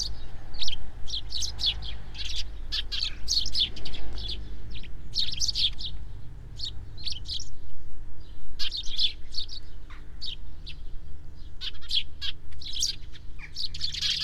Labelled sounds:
Eurasian Tree Sparrow (Passer montanus)
- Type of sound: call